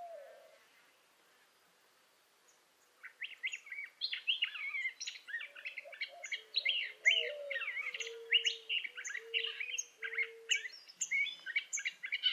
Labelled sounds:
Curve-billed Thrasher (Toxostoma curvirostre)
- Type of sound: song